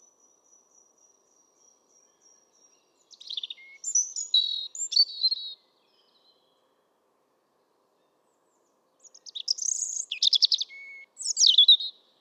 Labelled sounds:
European Robin (Erithacus rubecula)
- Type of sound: song